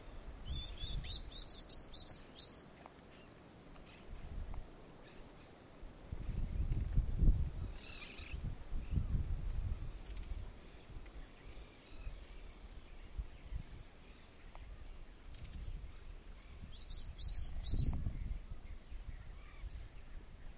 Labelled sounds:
Masked Gnatcatcher (Polioptila dumicola)
- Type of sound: song
- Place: Paraguay Parque Nacional Teniente Enciso, Boqueron, Paraguay
- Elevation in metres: 255
- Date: 2012-06-02 07:16